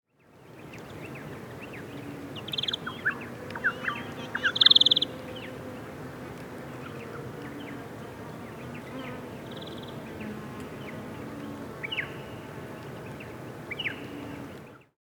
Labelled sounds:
Striated Pardalote (Pardalotus striatus)
- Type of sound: call
- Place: Lune River, Huon Valley Council, Tasmania, Australia
- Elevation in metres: 50
- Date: 2020-11-18 08:00